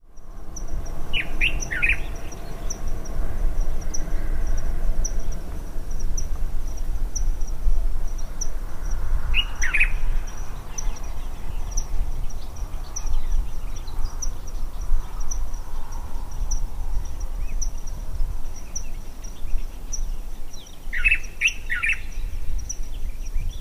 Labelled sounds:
White-spectacled Bulbul (Pycnonotus xanthopygos)
- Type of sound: song
- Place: Al Batinah North Governorate, Oman
- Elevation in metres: 480
- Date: 2014-10-03 07:30
- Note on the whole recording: Single bird in dense Zizyphus on wadi floor